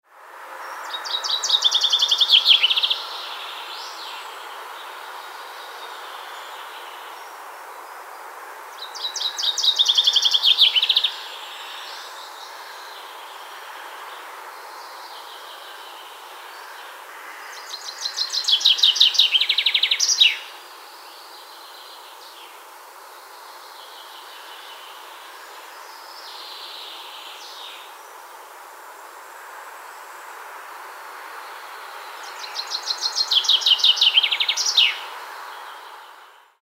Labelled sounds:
Common Chaffinch (Fringilla coelebs)
- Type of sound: song
- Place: Parc-Ed-J-Klein, Luxembourg, Luxembourg
- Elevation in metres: 300
- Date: 2015-05-29 05:10
- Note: Adult male singing from mid strata in an urban park